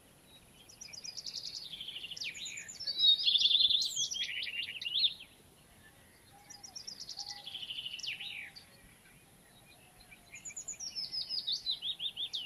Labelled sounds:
Common Redstart (Phoenicurus phoenicurus)
- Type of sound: song